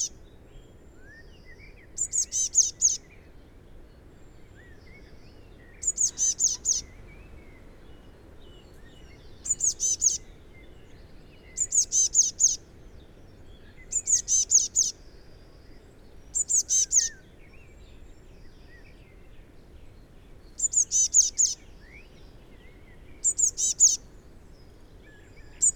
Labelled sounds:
Eurasian Blue Tit (Cyanistes caeruleus)
- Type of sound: song